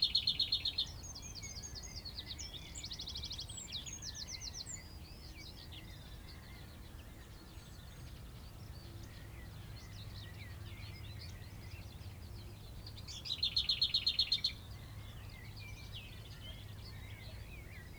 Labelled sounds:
Lesser Whitethroat (Curruca curruca)
- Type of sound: song